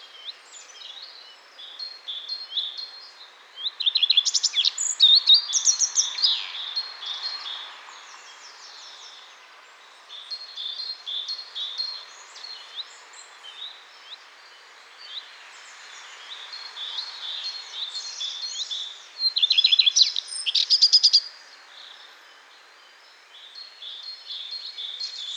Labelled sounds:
Common Redstart (Phoenicurus phoenicurus)
- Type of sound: song